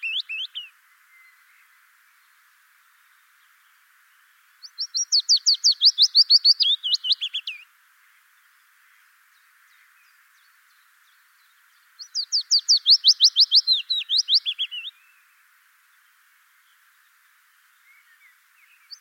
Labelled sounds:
Willow Warbler (Phylloscopus trochilus)
- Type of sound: song